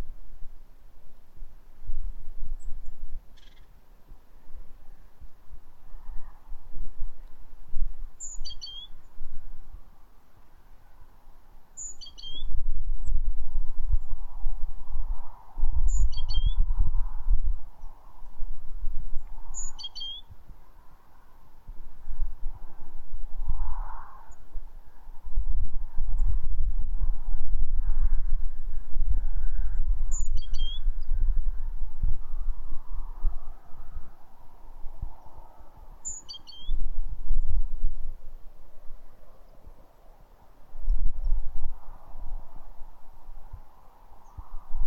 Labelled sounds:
Great Tit (Parus major)
- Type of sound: call